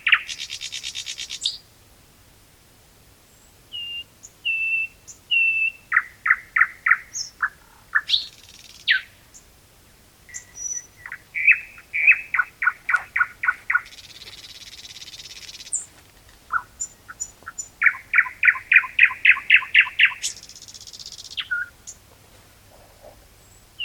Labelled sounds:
Thrush Nightingale (Luscinia luscinia)
- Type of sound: song